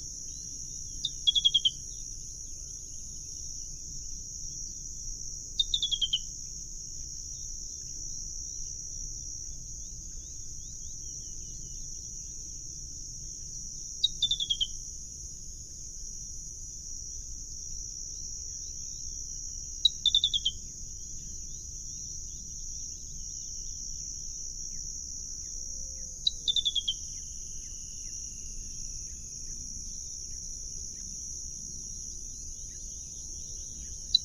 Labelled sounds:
Grey-breasted Crake (Laterallus exilis)
- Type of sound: call